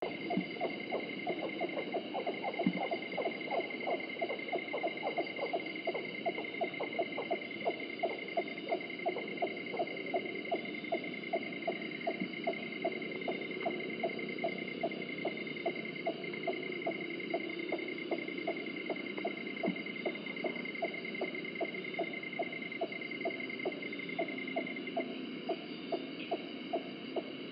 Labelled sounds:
Sumba Boobook (Ninox rudolfi)
- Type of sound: song
- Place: Wanggameti National Park, East Sumba, Indonesia
- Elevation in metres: 500
- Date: 2017-06-07 21:00